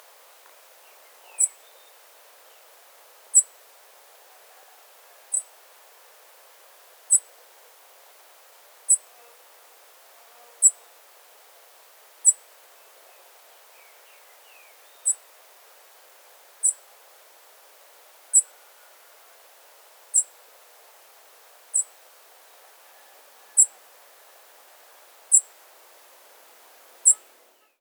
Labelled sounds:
Buff-bridled Inca Finch (Incaspiza laeta)
- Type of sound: call
- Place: Utco District (near Oxamarca), Celendín Province, Cajamarca, Peru
- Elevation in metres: 1200
- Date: 2023-12-04 09:00